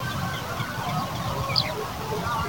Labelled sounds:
Rufous-tailed Lark (Ammomanes phoenicura)
- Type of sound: call, song, subsong
- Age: adult
- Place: Ajigarha, Rewa, Madhya Pradesh, India
- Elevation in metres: 320
- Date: 2012-03-19 08:00